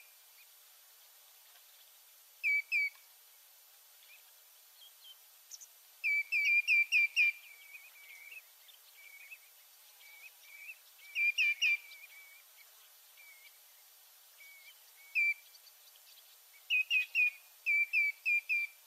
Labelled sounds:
Common Greenshank (Tringa nebularia)
- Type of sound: call